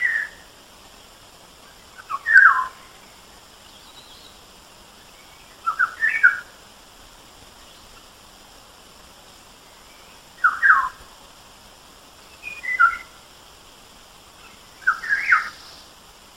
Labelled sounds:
Eurasian Golden Oriole (Oriolus oriolus)
- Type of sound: song